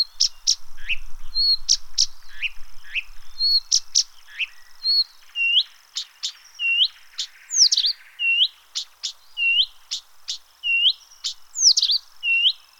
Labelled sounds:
Blyth's Reed Warbler (Acrocephalus dumetorum)